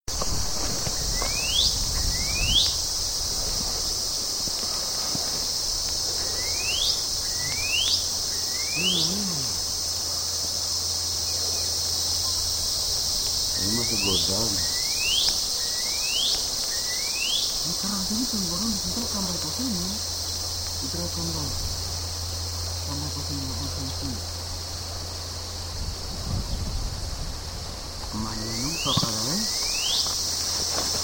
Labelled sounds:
Steel-blue Flycatcher (Myiagra ferrocyanea)
- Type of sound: call
- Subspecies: ferrocyanea
- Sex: male
- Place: Mt Austen, Guadalcanal, Solomon Islands
- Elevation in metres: 380
- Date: 2014-09-19 08:30